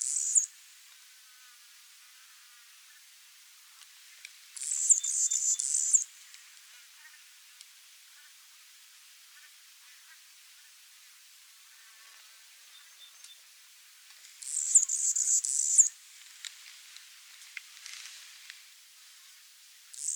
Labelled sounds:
Anna's Hummingbird (Calypte anna)
- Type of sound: song